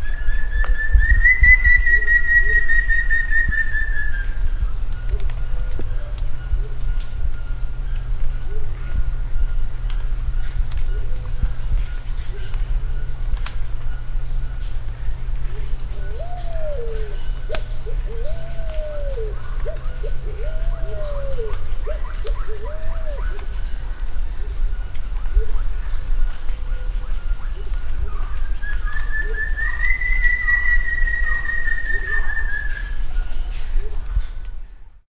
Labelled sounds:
Rufous-fronted Antthrush (Formicarius rufifrons)
- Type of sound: song